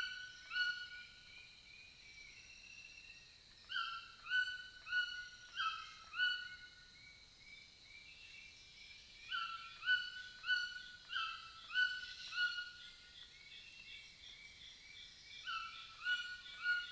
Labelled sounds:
White-throated Toucan (Ramphastos tucanus)
- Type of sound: song